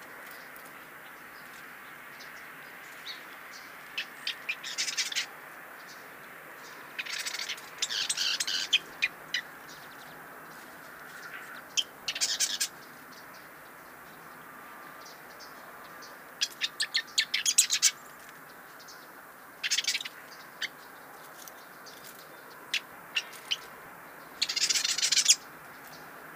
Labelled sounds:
Marsh Wren (Cistothorus palustris)
- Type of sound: song